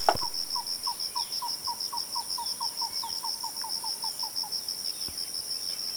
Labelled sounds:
Lesser Coucal (Centropus bengalensis)
- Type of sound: song
- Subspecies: sarasinorum
- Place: Elo village area, Sermata Island, Maluku Barat Daya, Maluku, Indonesia
- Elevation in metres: 100
- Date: 2010-11-03 08:30
- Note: Half of song